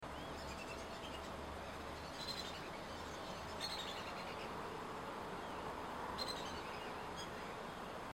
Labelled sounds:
Wandering Whistling Duck (Dendrocygna arcuata)
- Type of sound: call
- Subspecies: australis
- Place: Shortland, Newcastle City Council, New South Wales, Australia
- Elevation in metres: 0
- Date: 2016-12-20 11:00
- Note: Several birds calling from a pond